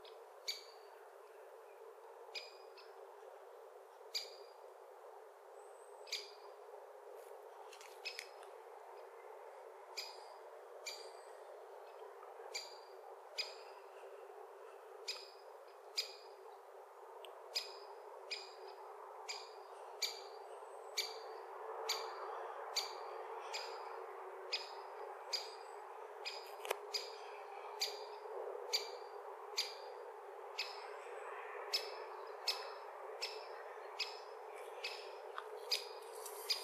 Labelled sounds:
Great Spotted Woodpecker (Dendrocopos major)
- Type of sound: alarm call
- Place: Bobingen / Schwettinger -in Bayern, Germany
- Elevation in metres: 516
- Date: 2018-10-15